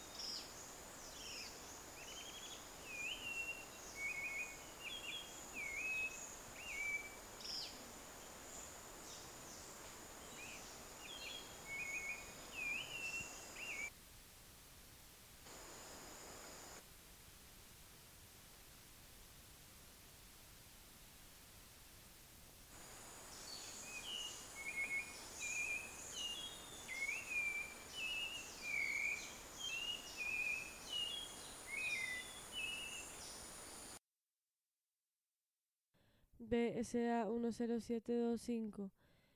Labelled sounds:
Pale-vented Thrush (Turdus obsoletus)
- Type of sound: song